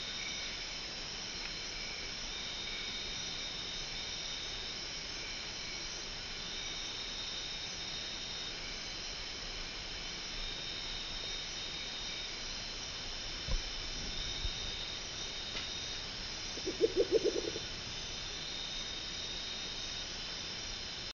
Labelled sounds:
Tawny-browed Owl (Pulsatrix koeniswaldiana)